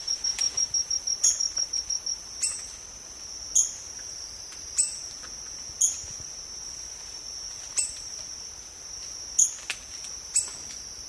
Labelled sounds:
Napo Sabrewing (Campylopterus villaviscensio)
- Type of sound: call